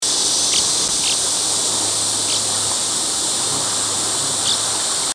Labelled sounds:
Mangrove Swallow (Tachycineta albilinea)
- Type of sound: flight call
- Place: Rincon, Osa, Puntarenas, Costa Rica
- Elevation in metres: 10
- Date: 2019-07-27 06:00